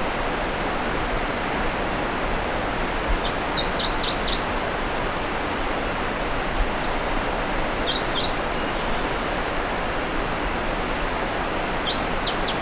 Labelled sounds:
Green-crowned Warbler (Phylloscopus burkii)
- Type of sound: song